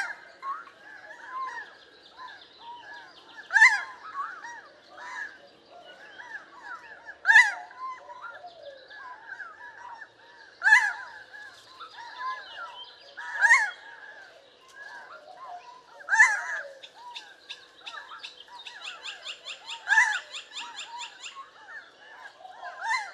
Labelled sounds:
Sinaloa Crow (Corvus sinaloae)
- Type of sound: call